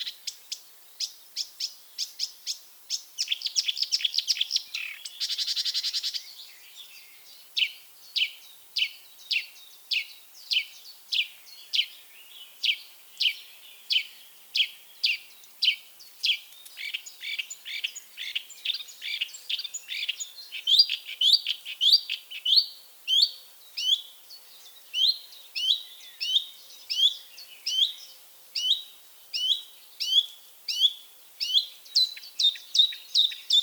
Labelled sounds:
Marsh Warbler (Acrocephalus palustris)